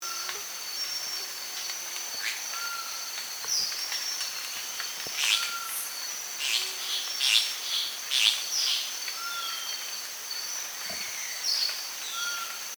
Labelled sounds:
Masked Tityra (Tityra semifasciata)
- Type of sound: call
- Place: Cristalino Jungle Lodge, Alta Floresta, Mato Grosso, Brazil
- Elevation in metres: 260
- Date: 2018-10-28 07:30